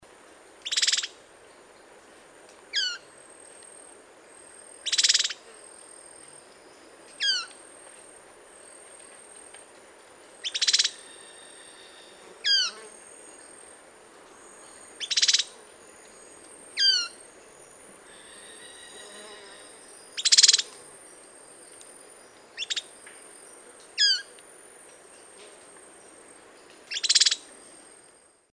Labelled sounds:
White-flanked Antwren (Myrmotherula axillaris)
- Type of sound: call
- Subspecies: axillaris
- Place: Parque Nacional da Amazônia, Brazil
- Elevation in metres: 50
- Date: 2000-11-24 10:17
- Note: Terra firme forest. Male